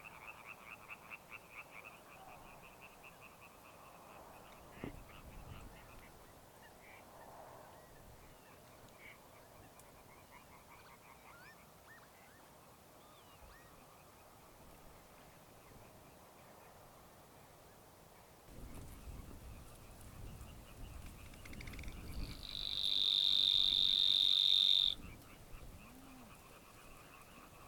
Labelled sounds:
Savi's Warbler (Locustella luscinioides)
- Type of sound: song